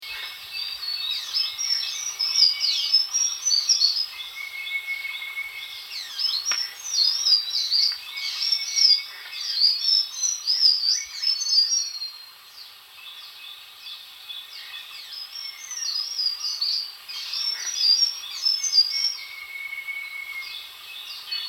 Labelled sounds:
Rufous-browed Flycatcher (Anthipes solitaris)
- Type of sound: song
- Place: Tuyen Lam, Vietnam